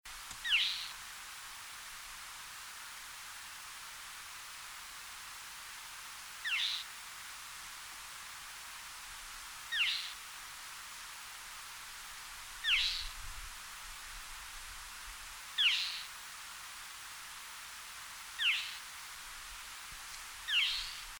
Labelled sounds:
Northern Mockingbird (Mimus polyglottos)
- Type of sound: call
- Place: Whitewater Draw WA, near McNeal, Cochise Co, Arizona, United States
- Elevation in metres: 1200
- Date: 2016-12-18 13:30